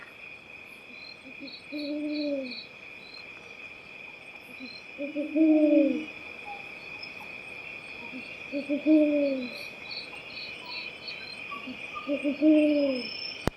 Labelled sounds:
Brown Wood Owl (Strix leptogrammica)
- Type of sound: call
- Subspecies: maingayi
- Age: adult
- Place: Fraser's Hill (Telecom loop), Pahang, Malaysia
- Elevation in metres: 1300
- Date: 2019-03-29 05:00